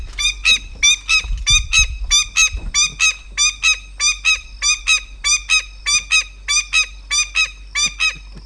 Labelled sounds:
Coqui Francolin (Campocolinus coqui)
- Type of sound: call
- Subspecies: hubbardi
- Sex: male
- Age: adult
- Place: Lake Nakuru, Nakuru Muni., Nakuru County, Kenya
- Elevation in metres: 1800
- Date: 2019-11-04 10:50